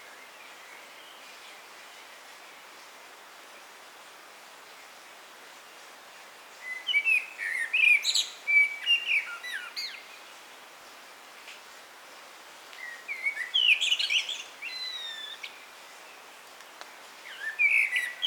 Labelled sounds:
Common Blackbird (Turdus merula)
- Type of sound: song